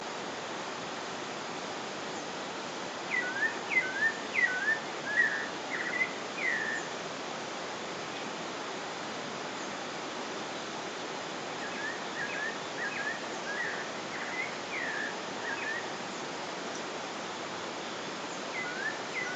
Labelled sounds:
White-necked Thrush (Turdus albicollis)
- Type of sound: song
- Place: Santa María, Boyacá, Colombia
- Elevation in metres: 750
- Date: 2016-05-15 05:20